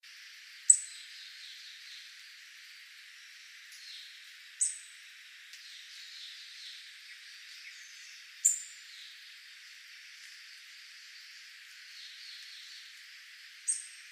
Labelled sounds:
White-browed Foliage-gleaner (Anabacerthia amaurotis)
- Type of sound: call
- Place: Reserva Ecológica de Guapi Açu (REGUA), RJ, Brazil
- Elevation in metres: 750
- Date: 2015-10-26 10:20